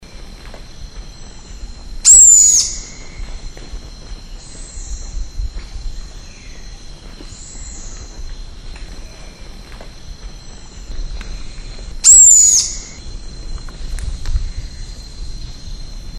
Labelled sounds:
Scale-feathered Malkoha (Dasylophus cumingi)
- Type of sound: call
- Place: Mount Makiling, Luzon, Philippines
- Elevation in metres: 500
- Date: 2010-03-15 11:37